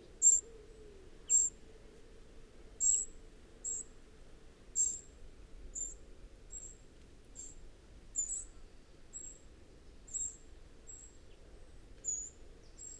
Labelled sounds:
Eurasian Wren (Troglodytes troglodytes)
- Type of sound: call